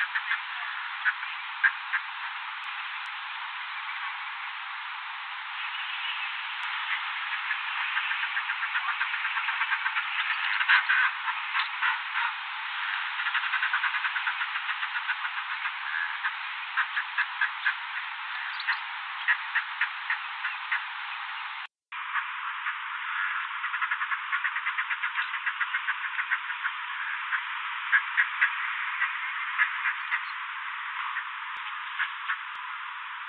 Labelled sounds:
Northern Fulmar (Fulmarus glacialis)
- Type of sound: call